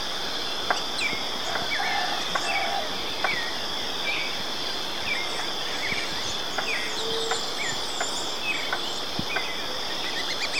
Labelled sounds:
Yellow-cheeked Becard (Pachyramphus xanthogenys)
- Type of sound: song?